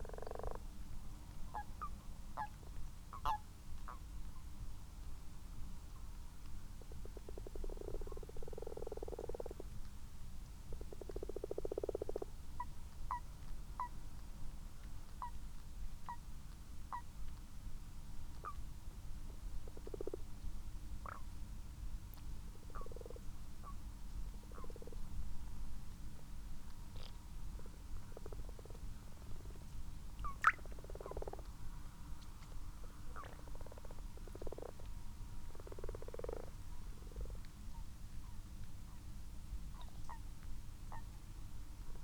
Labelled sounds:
Common Frog (Rana temporaria)
- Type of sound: advertisement call